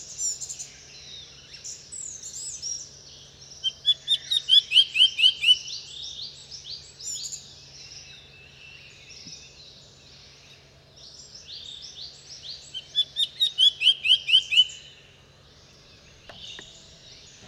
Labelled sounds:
Black-headed Cuckooshrike (Lalage melanoptera)